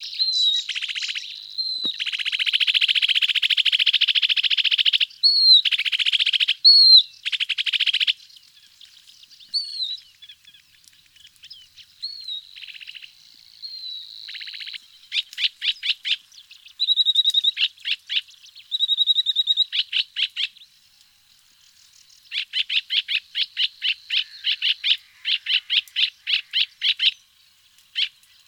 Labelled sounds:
Sedge Warbler (Acrocephalus schoenobaenus)
- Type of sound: song
- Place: Saint-Vigor-d'Ymonville, Seine-Maritime, Normandie, France
- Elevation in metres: 0
- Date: 2019-05-01 10:30
- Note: Recorded with Tascam DR05 and parabole Wildtroncis. PK20